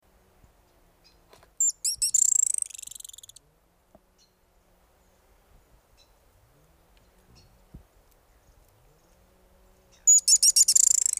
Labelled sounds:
Striolated Tit-Spinetail (Leptasthenura striolata)
- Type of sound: song
- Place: Bom Jardim da Serra, Bom Jardim da Serra, Santa Catarina, Brazil
- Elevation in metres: 1400
- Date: 2015-05-07 18:30